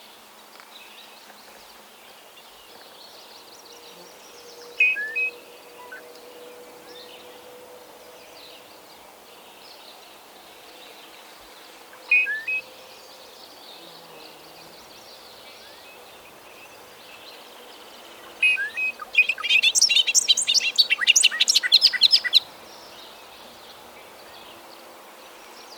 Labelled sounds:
Bobolink (Dolichonyx oryzivorus)